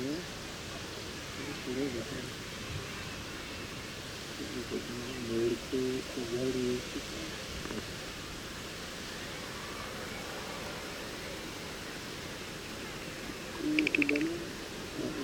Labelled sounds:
Lesser Florican (Sypheotides indicus)